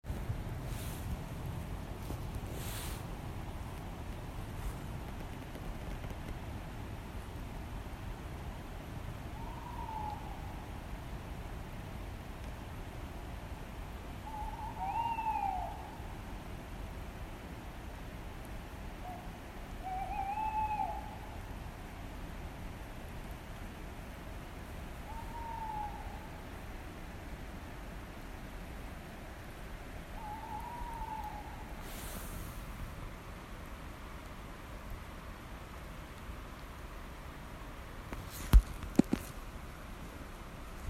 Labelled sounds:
Tawny Owl (Strix aluco)
- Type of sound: duet
- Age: adult
- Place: Gesäuse Haindlkar (near Johnsbach), Liezen, Steiermark, Austria
- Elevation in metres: 600
- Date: 2023-03-07 19:30